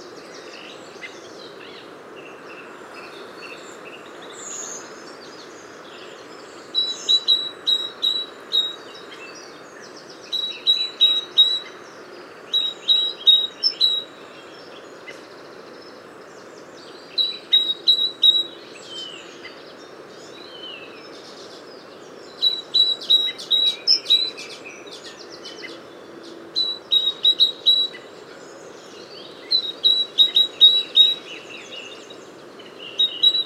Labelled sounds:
Great Tit (Parus major)